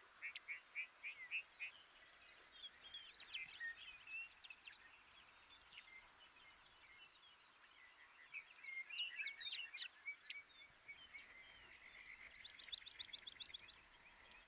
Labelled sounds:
Lark Bunting (Calamospiza melanocorys)
- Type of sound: song